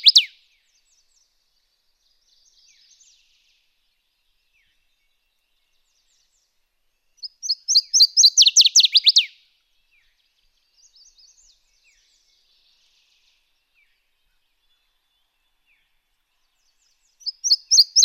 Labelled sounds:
Northern Waterthrush (Parkesia noveboracensis)
- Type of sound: song